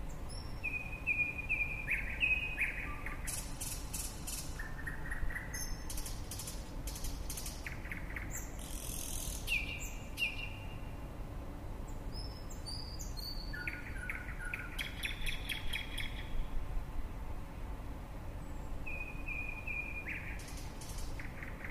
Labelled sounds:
Thrush Nightingale (Luscinia luscinia)
- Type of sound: song